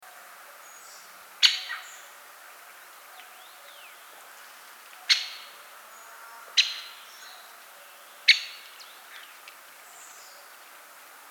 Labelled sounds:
Great Spotted Woodpecker (Dendrocopos major)
- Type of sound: call
- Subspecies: brevirostris
- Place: Terelj, Erdene, Töv, Mongolia
- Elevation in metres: 1500
- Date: 2017-06-09 06:40